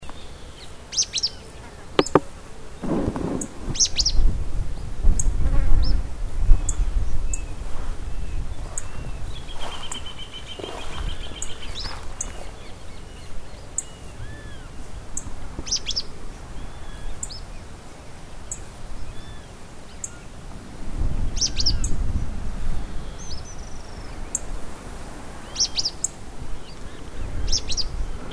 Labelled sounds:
Pale-breasted Spinetail (Synallaxis albescens)
- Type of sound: song
- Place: Aeropuerto de Villa Reynolds, Mercedes, San Luis, Argentina
- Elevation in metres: 200
- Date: 2012-02-08